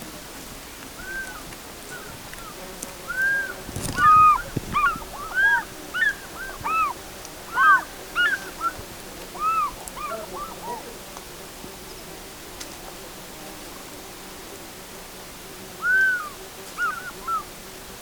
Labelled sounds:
African Fish Eagle (Haliaeetus vocifer)
- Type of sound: call
- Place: Kilombero river (sailing on the river), near Ifakara bridge, Ulanga, Morogoro Region, Tanzania
- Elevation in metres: 245
- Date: 2019-07-25 14:23